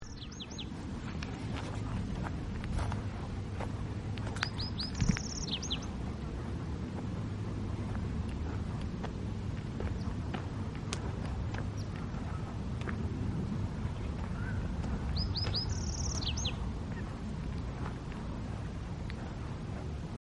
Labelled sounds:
Bewick's Wren (Thryomanes bewickii)
- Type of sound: song
- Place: Lake Forest, Orange County, California, United States
- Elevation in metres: 170
- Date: 2017-12-10 11:59